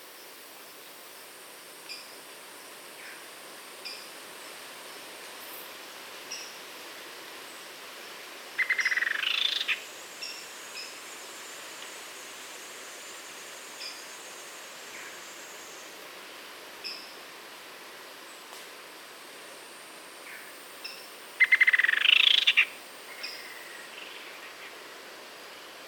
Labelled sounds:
Rusty-winged Antwren (Herpsilochmus frater)
- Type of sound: song